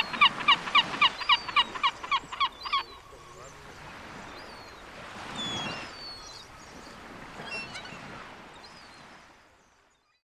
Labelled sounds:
European Herring Gull (Larus argentatus)
- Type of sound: call